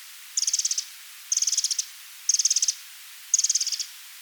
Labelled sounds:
Winter Wren (Troglodytes hiemalis)
- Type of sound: call
- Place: Oak Creek Trailhead, McDonald-Dunn Forest, Corvallis, Benton County, Oregon, United States
- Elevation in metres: 150
- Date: 2021-03-17 14:31